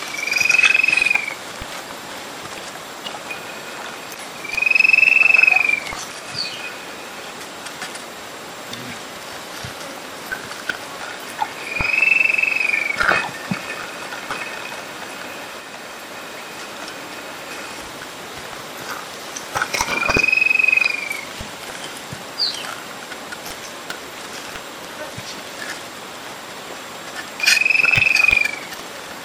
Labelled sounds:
Caatinga Antwren (Herpsilochmus sellowi)
- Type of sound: song
- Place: Sítio Pau Preto, Potengi-CE, Ceará, Brazil
- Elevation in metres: 550
- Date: 2019-01-06 15:37